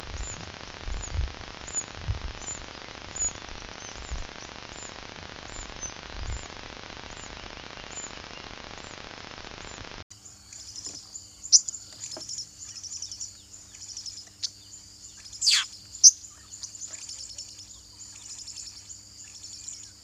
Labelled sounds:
Yellow-billed Oxpecker (Buphagus africanus)
- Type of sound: begging call, call
- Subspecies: africanus
- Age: adult, nestling
- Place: Sabie Game Reserve (near Sabie Park), Ehlanzeni District Municipality, Mpumalanga, South Africa
- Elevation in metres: 320
- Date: 2021-12-12 09:00
- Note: This recording consists of two nestlings begging at 3 days and 14 days after hatching as well as a single response contact call by an adult bird at the nest entrance. Vegetation type: Mixed Combretum / Marula Woodland